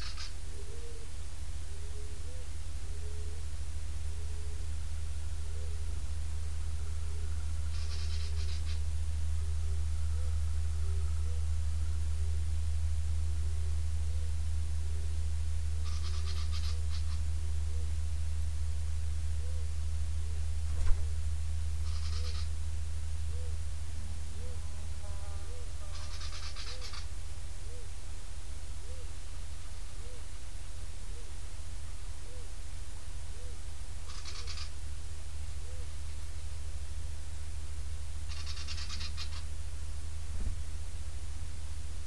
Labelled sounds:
Willie Wagtail (Rhipidura leucophrys)